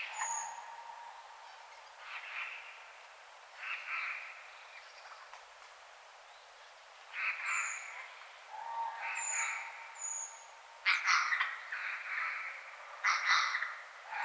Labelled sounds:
Eurasian Jay (Garrulus glandarius)